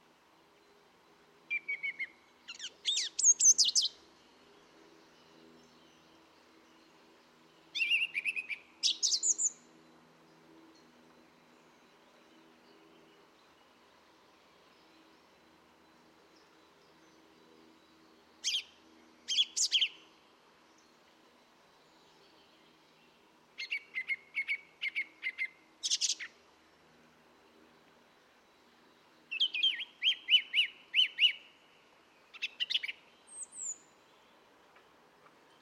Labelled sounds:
Song Thrush (Turdus philomelos)
- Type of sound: song